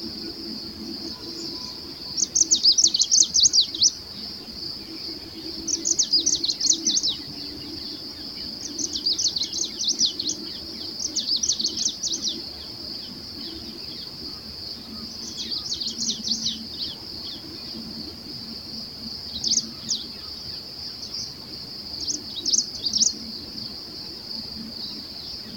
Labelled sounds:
Greenish Warbler (Phylloscopus trochiloides)